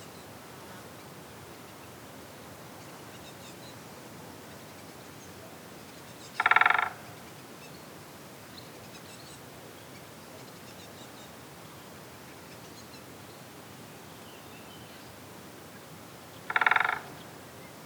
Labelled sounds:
Great Spotted Woodpecker (Dendrocopos major)
- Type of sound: drumming